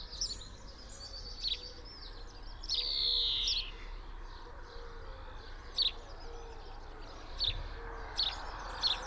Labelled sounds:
European Greenfinch (Chloris chloris)
- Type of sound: call
- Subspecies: harrisoni
- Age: adult
- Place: Ryedale District, (near Helperthorpe), North Yorkshire, England, United Kingdom
- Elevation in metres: 80
- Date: 2021-04-27 05:33
- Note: Greenfinch call ... dpa 4060s in parabolic to MixPre3 ... not edited ... background noise